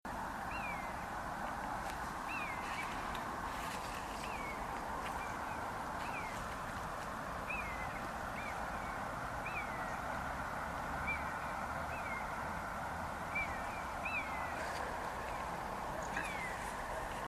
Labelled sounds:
Common Buzzard (Buteo buteo)
- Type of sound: flight call
- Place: Sítio de Cabanas, São Vicente, Braga, Braga, Portugal
- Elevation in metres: 150
- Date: 2020-01-17 14:43